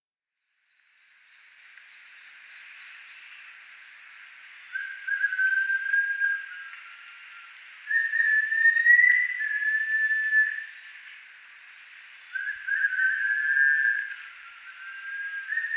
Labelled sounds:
Western Striolated Puffbird (Nystalus obamai)
- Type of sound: duet
- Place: Pantiacolla Lodge, Madre de Dios, Peru
- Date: 2009-07-28 10:30
- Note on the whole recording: ID certainty 100%. (Archiv. tape 545 side A track 155 seq. A)